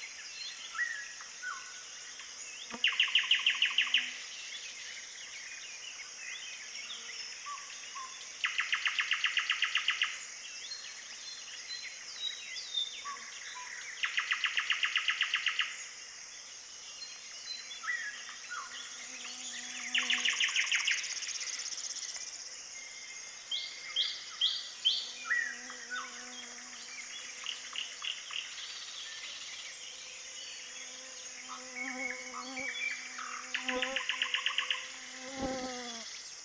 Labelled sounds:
Thrush Nightingale (Luscinia luscinia)
- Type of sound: song